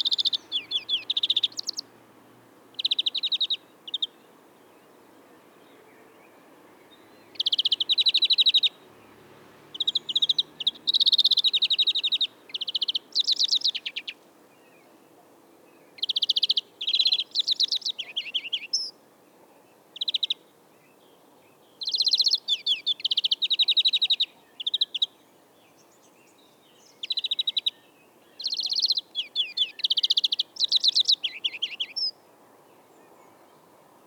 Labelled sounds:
European Greenfinch (Chloris chloris)
- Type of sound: song